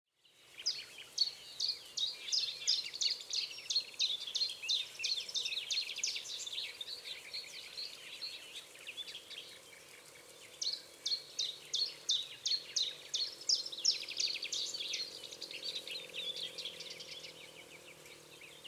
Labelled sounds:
Common Chiffchaff (Phylloscopus collybita)
- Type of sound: song
- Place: Darkesh, Maneh Va Samalqan, North Khorasan Province, Iran
- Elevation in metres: 1400
- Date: 2022-04-30 08:40